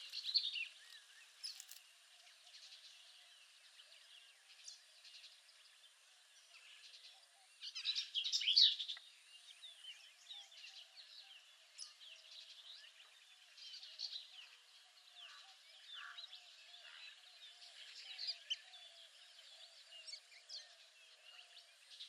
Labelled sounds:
Bell's Vireo (Vireo bellii)
- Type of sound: song